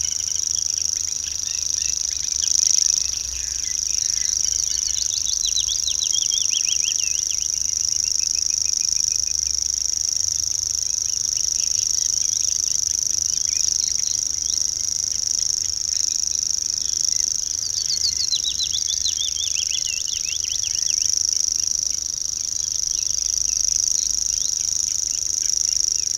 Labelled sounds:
Common Grasshopper Warbler (Locustella naevia)
- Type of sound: song